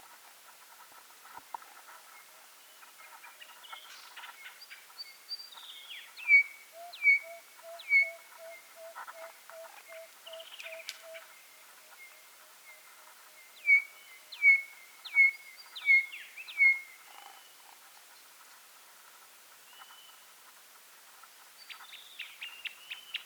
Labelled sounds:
Pririt Batis (Batis pririt)
- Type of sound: song